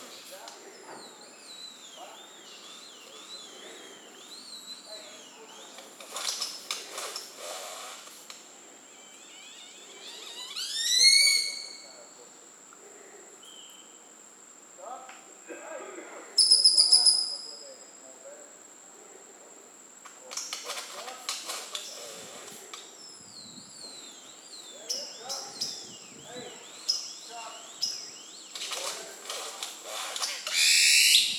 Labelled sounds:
Great-tailed Grackle (Quiscalus mexicanus)
- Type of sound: song